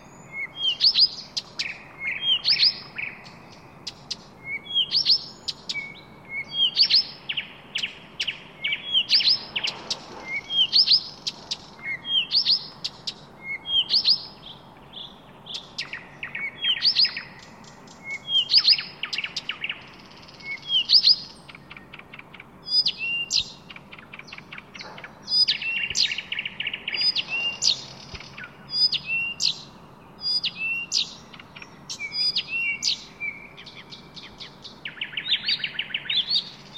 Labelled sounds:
Blyth's Reed Warbler (Acrocephalus dumetorum)
- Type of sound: song